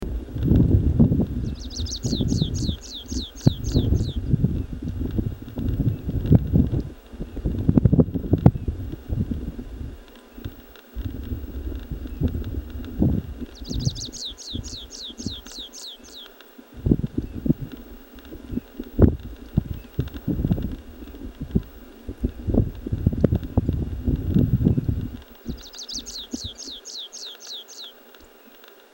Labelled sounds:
Stripe-tailed Yellow Finch (Sicalis citrina)
- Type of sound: song
- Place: Belo Horizonte, Minas Gerais, Brazil
- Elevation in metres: 1400
- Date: 2014-01-14 18:00